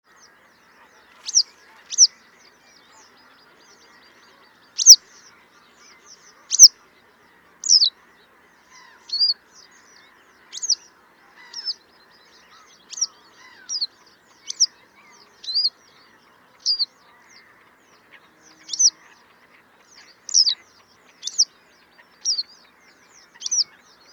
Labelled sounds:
Western Yellow Wagtail (Motacilla flava)
- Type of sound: Call
- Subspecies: flava
- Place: Hornborgarsjön, Västergötland, Sweden
- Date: 2011-04-30 06:45